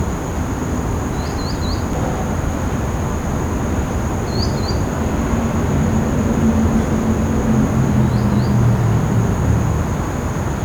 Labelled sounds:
Solitary Sandpiper (Tringa solitaria)
- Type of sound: flight call
- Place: San Diego, San Diego County, California, United States
- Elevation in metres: 105
- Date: 2023-09-03 01:45
- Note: I left my recorder out overnight, using a directional shotgun microphone aimed at the sky, hoping to capture the calls of migrating birds. After examining the spectrograms, I discovered a series of three calls as a bird passed overhead around 1:45 AM. Both Merlin and Birdnet identified the calls as those of either a Solitary Sandpiper or a Green Sandpiper; however, the latter would be highly unlikely for this continent. After listening to other recordings of the Solitary Sandpiper, it appears to be a match. I emailed the recording to a couple of local expert birders, and the results were inconclusive: either Solitary or Spotted Sandpipers. I spent some time looking at several sonograms of both species. The majority of Solitary flight calls resemble a "J," and the calls of the Spotted resemble an inverted "J." I assume the ones that don't follow this pattern are probably misidentifications. The equipment I used was a Sennheiser ME 66/K6 shotgun mic and a Zoom F3 Field Recorder set to 32bit/192k. I boosted the audio by around -3dB in post-production and trimmed out a couple of seconds after the first call due to a car door slamming nearby